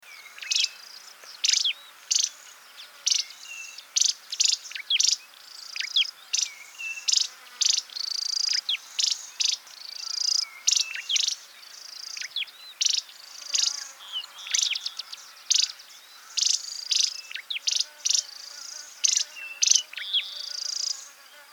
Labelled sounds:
Winding Cisticola (Cisticola marginatus)
- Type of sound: song
- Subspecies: suahelicus
- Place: PDs Patch, W of Arusha, Arusha Region, Tanzania
- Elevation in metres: 1400
- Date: 2017-11-07 08:59
- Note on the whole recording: Probably same bird as XC430163